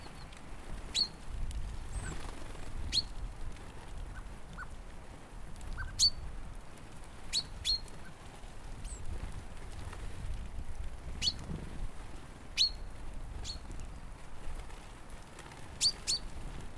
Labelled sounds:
Common Chaffinch (Fringilla coelebs)
- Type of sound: call
- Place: Isle of Rum, Scotland, United Kingdom
- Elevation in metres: 10
- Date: 2021-01-31 11:16